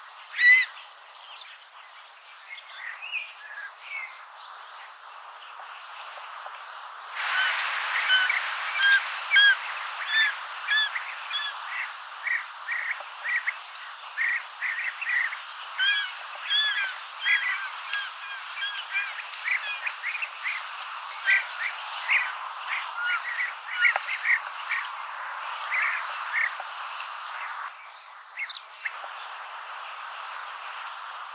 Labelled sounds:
Short-toed Snake Eagle (Circaetus gallicus)
- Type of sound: flight call